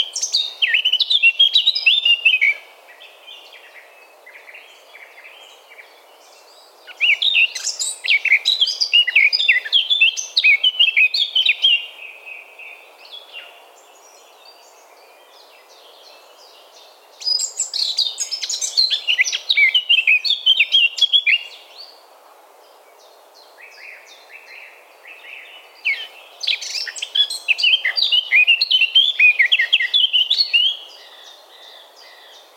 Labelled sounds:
Eurasian Blackcap (Sylvia atricapilla)
- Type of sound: song